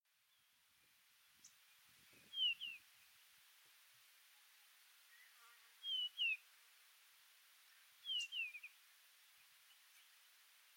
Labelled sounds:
Black Scrub Robin (Cercotrichas podobe)
- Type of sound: song
- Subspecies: podobe
- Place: Toubab Dialaw, Thiès, Senegal
- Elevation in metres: 20
- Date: 2016-04-15 07:30
- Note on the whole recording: Same bird as XC312731 and XC312733